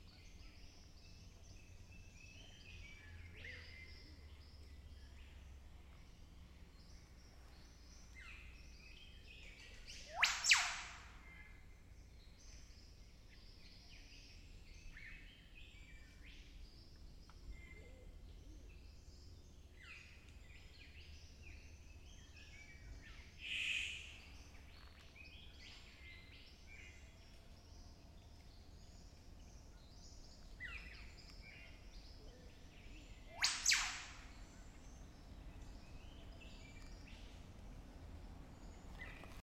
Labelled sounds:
Eastern Whipbird (Psophodes olivaceus)